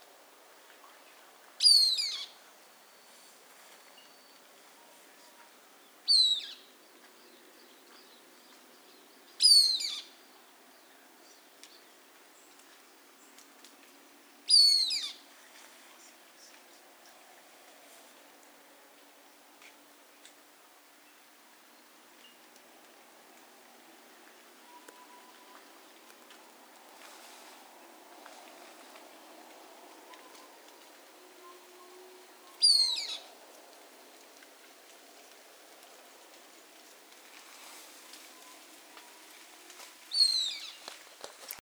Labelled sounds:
White-rumped Hawk (Parabuteo leucorrhous)
- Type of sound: call